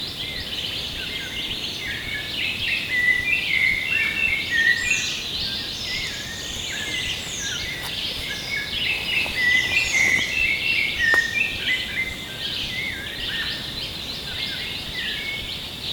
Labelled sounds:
Rufous-bellied Thrush (Turdus rufiventris)
- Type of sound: song
- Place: PP Urugua-i, Misiones, Argentina
- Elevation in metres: 320
- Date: 2018-12-02 06:00